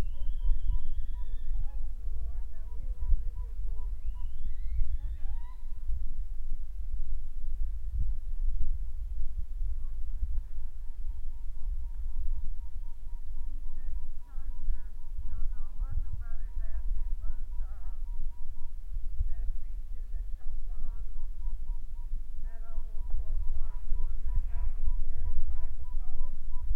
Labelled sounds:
Northern Saw-whet Owl (Aegolius acadicus)